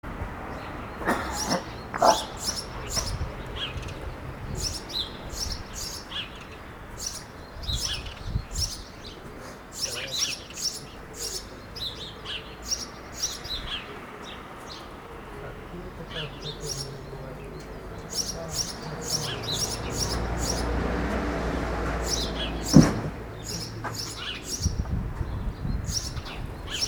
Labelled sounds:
House Sparrow (Passer domesticus)
- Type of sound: call, song
- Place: Noyabrsk, Gorod Noyabr'sk, Yamalo-Nenetskiy, Russian Federation
- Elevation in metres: 110
- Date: 2018-06-02 06:00